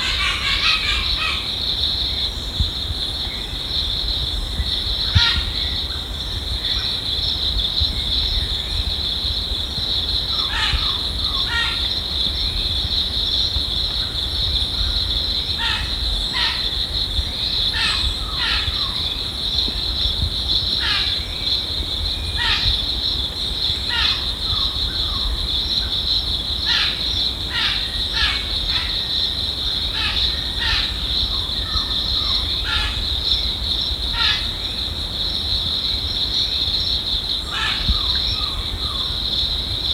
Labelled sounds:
Makira Honeyeater (Meliarchus sclateri)
- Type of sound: call